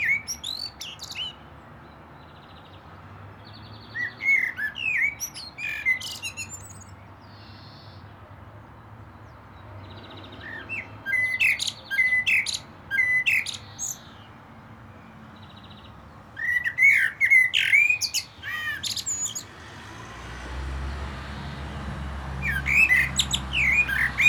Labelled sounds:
Common Blackbird (Turdus merula)
- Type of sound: song